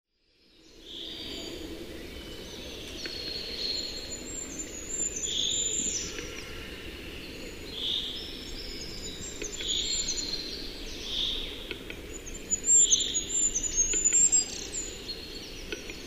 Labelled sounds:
Western Capercaillie (Tetrao urogallus)
- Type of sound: song
- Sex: male
- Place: Gmina Augustów (near Augustów), augustowski, podlaskie, Poland
- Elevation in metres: 120
- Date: 2018-04-09 4:23